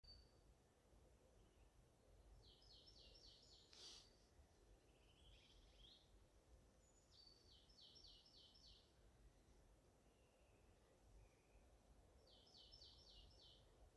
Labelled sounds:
Marsh Tit (Poecile palustris)
- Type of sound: song
- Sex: male
- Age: adult
- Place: Forest near peatland with a stream, Poland
- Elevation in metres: 128
- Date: 2024-01-18 09:30
- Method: in the hand
- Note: The bird was singing in the trees near a peatland. There was snow on the ground